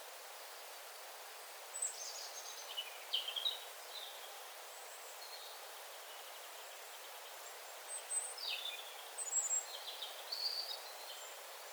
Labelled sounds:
European Robin (Erithacus rubecula)
- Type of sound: song